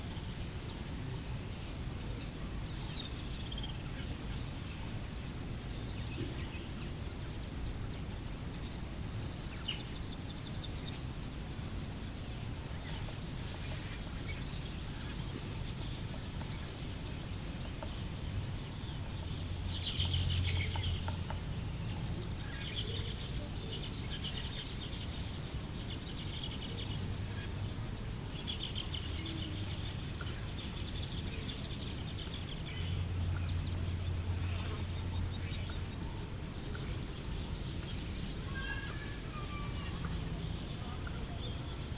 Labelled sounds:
African Pygmy Kingfisher (Ispidina picta)
- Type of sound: ta
- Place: University Campus, Maiduguri, Borno, Nigeria
- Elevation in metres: 340
- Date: 2021-06-20 08:00